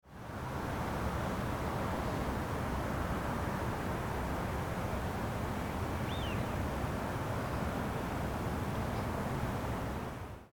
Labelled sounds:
Eurasian Wigeon (Mareca penelope)
- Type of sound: flight call, nocturnal flight call
- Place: Helsinki, Helsinki, Uusimaa, Finland
- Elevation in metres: 40
- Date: 2018-09-07 01:00